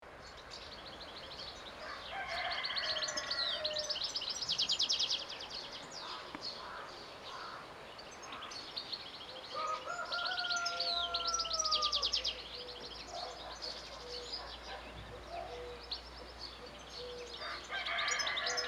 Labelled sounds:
European Goldfinch (Carduelis carduelis)
- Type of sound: song
- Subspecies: carduelis
- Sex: male
- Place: Toky, Pidvolochys'kyi district, Ternopil's'ka oblast, Ukraine
- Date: 2017-05-08 13:09